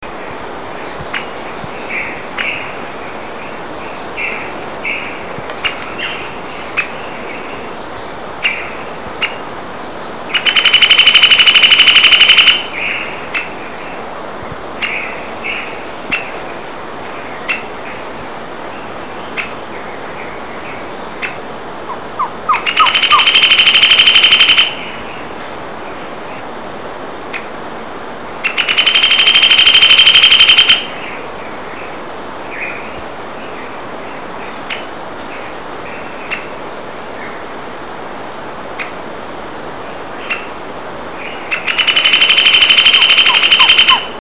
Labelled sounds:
Yellow-eared Woodpecker (Veniliornis maculifrons)
- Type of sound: call, song
- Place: Reserva Ecológica de Guapiaçu, RJ, Brazil
- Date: 2007-07-10 14:23